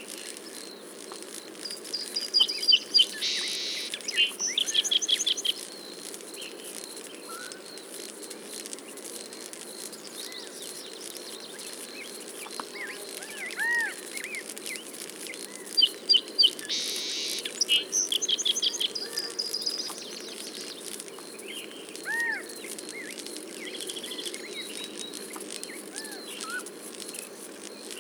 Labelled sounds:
Song Sparrow (Melospiza melodia)
- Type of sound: song